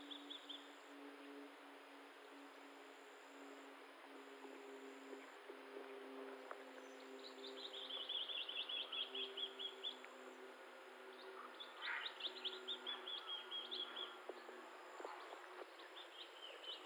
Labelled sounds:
Western Rock Nuthatch (Sitta neumayer)